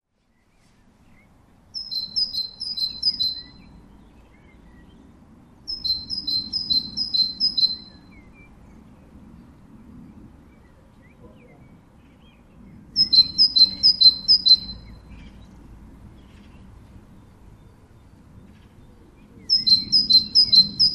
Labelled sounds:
Great Tit (Parus major)
- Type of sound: song
- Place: Rue Eigenhuis, Belgium
- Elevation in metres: 80
- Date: 2016-05-10 20:00